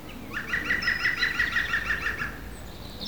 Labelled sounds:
European Green Woodpecker (Picus viridis)
- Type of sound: song
- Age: adult
- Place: Saarpfalz-Kreis (near Sankt Ingbert), Saarland, Germany
- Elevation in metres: 280
- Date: 2022-03-20 16:43
- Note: Singing from a grove island in the village